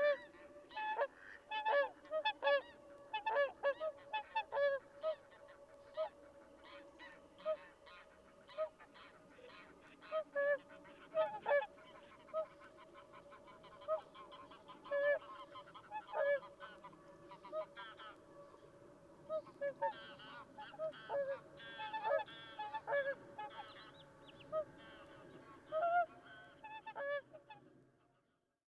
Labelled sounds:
Whooper Swan (Cygnus cygnus)
- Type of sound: call